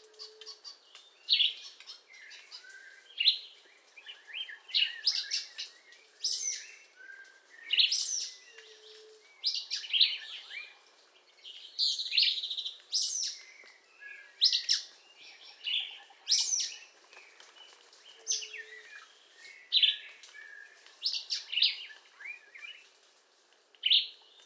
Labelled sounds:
Yellow-green Vireo (Vireo flavoviridis)
- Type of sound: song